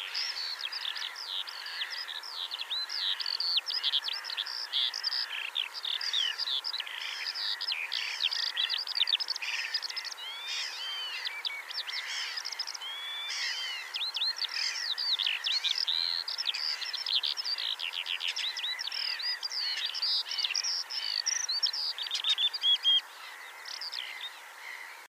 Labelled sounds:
Eurasian Skylark (Alauda arvensis)
- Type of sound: song